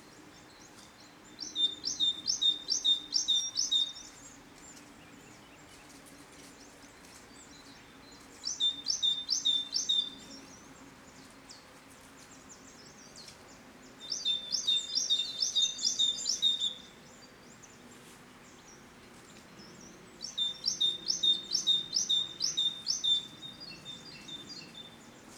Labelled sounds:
Great Tit (Parus major)
- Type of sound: song